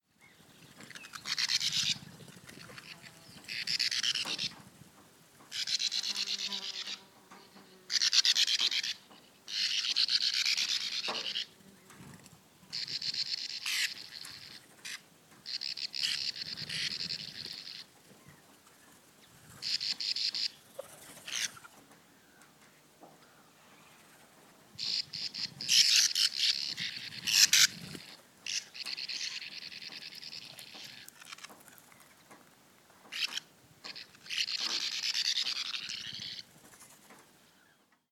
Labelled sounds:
Sand Martin (Riparia riparia)
- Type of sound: flight call
- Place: Umeå stad, Västerbottens län, Sweden
- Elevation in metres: 10
- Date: 2020-06-13 07:00